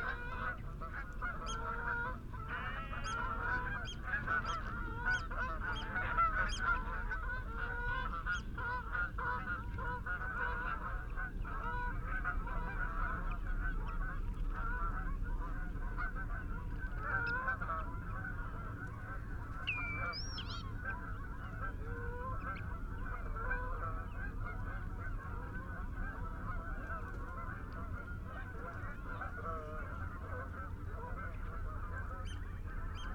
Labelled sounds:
Canada Goose (Branta canadensis)
- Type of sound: call